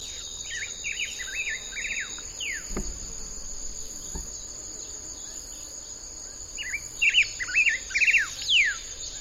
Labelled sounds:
Yellow Grosbeak (Pheucticus chrysopeplus)
- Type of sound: song
- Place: San Pedro La Junta, Puebla, Mexico
- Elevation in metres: 1100
- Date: 2016-07-14 18:30